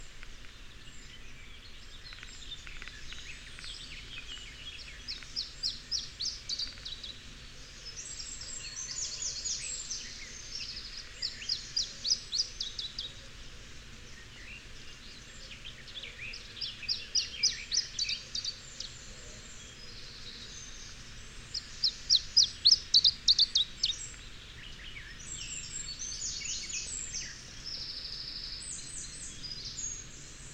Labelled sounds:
Iberian Chiffchaff (Phylloscopus ibericus)
- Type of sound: song
- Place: Oudenaarde, Oost-Vlaanderen, Vlaanderen, Belgium
- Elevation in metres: 60
- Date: 2017-05-21 09:05